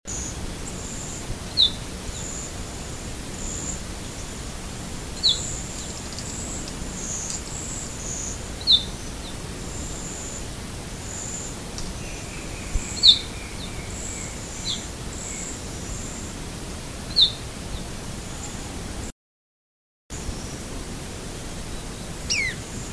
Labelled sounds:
Thick-billed Euphonia (Euphonia laniirostris)
- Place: PNN Tayrona, sectores Cañaveral y Arrecifes, Colombia
- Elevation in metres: 155
- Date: 1996-01-09